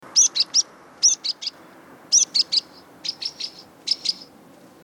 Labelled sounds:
European Rock Pipit (Anthus petrosus)
- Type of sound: aggression calls
- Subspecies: petrosus
- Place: Penvénan, Cotes-d'Armor, Brittany, France
- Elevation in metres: 0
- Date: 2012-07-25 17:00
- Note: Those calls are named agression calls by Per Alström in "Pipits and Wagtails" (Helm editor. Look at the sonogram 56 page 172 (if you have the chance to possess this book). In flight, uttered just by one bird. See too XC146046